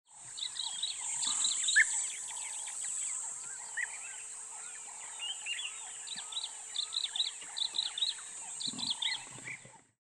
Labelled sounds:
Long-billed Crombec (Sylvietta rufescens)
- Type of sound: song
- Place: Etosha National Park, east side, Namibia
- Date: 2016-11-16 7:00